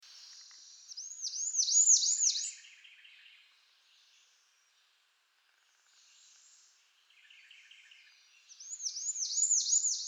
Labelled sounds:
American Redstart (Setophaga ruticilla)
- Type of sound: song
- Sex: male
- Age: adult
- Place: Pulltite Campground, Ozark National Scenic Riverways, Missouri, United States
- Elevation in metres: 240
- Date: 2023-05-22 07:50
- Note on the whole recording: semi-exposed perch on a leafless branch 10m up, under the canopy; same bird as recorded yesterday; adult male